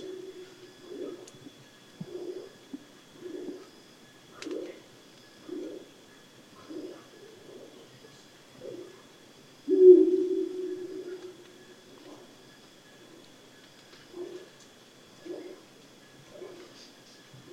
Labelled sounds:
Vermiculated Fishing Owl (Scotopelia bouvieri)
- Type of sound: song